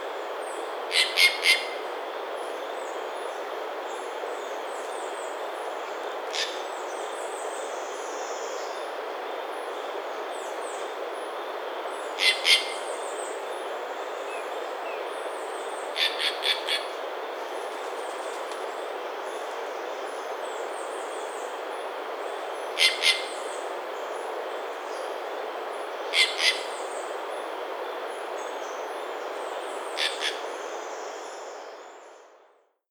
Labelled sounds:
Inca Jay (Cyanocorax yncas)
- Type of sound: call
- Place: Santuario de Flora y Fauna Otún-Quimbaya, Pereira, Risaralda, Colombia
- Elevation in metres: 1700
- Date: 2018-11-14 10:00